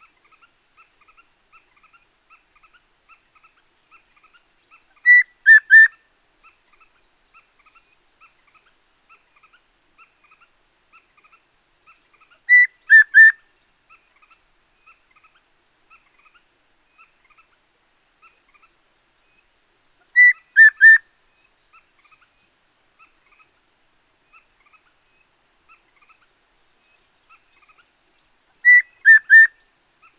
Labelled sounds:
Bay Antpitta (Grallaria capitalis)
- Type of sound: song